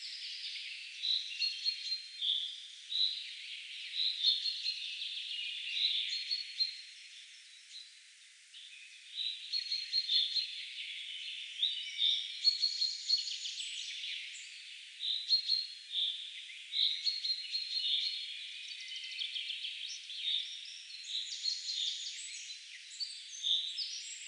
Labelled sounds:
Common Chaffinch (Fringilla coelebs)